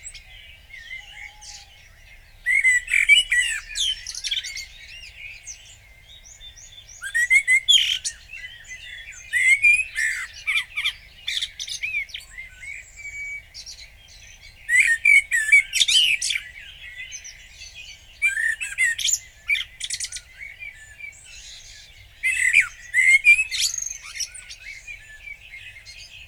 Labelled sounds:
Common Blackbird (Turdus merula)
- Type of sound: song